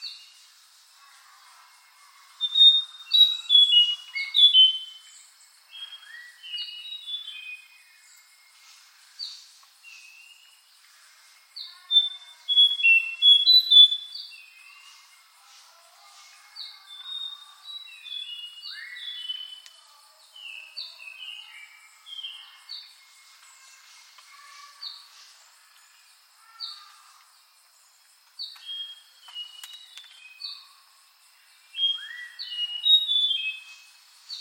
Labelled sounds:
Lesser Ground Robin (Amalocichla incerta)
- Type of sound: song
- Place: nr German Camp, Syoubri, Arfak Mountains, Indonesia
- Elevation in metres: 2000
- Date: 2017-09-12 15:00